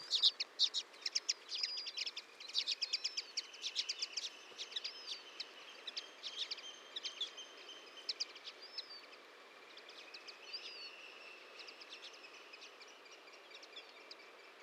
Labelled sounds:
Common Linnet (Linaria cannabina)
- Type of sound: begging call, call
- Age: juvenile
- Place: Ouessant, Finistère, Bretagne, France
- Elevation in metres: 20
- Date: 2020-08-16 09:00